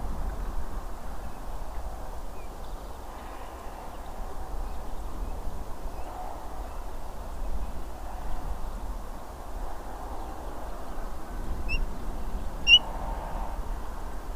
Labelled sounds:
Black-winged Kite (Elanus caeruleus)